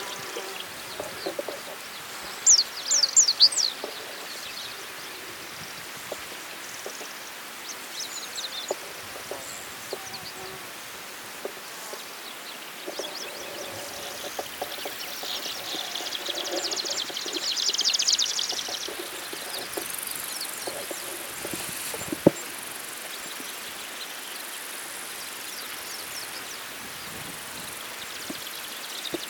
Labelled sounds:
Japanese Reed Bunting (Emberiza yessoensis)
- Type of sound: alarm call, song
- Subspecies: continentalis
- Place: Ikh Tashgay, Dornod, Mongolia
- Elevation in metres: 700
- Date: 2019-07-22 10:30
- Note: song of Marsh Grassbird in the background